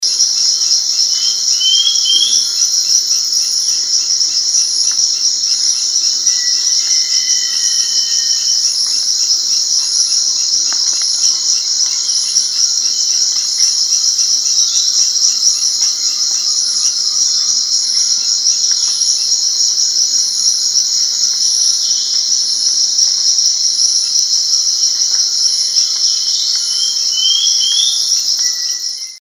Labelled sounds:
Olivaceous Flatbill (Rhynchocyclus olivaceus)
- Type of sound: song
- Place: Reserva Extrativista Alto Juruá. Foz do Tejo, Brazil
- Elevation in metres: 220
- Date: 1999-09-26 06:33